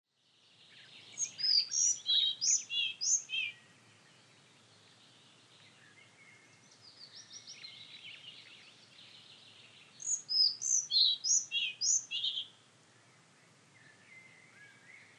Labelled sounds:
Collared Flycatcher (Ficedula albicollis)
- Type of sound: song
- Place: Beijershamn, Öland, Sweden
- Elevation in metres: 50
- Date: 2012-05-20 15:00